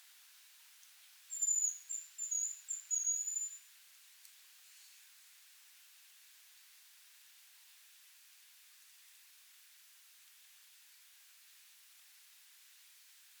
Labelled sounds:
Hazel Grouse (Tetrastes bonasia)
- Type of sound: song
- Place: near Muczne, Bieszczady County, Podkarpackie Voivodeship, Poland
- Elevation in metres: 650
- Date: 2020-03-17 11:40
- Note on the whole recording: 4 songs: 0:01, 0:23, 0:50, 1:10